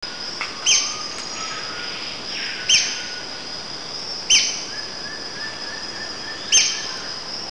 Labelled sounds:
White-crested Spadebill (Platyrinchus platyrhynchos)
- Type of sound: call
- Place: Chullajchaqui logging camp - near Tahuamanu (Madre de Dios), Peru
- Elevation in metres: 375
- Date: 2008-07-16 06:30